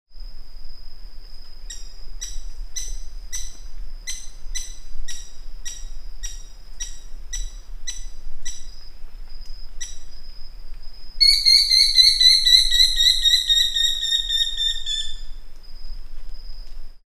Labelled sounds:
Maroon Woodpecker (Blythipicus rubiginosus)
- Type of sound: call
- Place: Mile 57 B transect, Tenasserim, Myanmar
- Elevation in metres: 60
- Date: 2006-10-14 13:22
- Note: Scores for long call at the end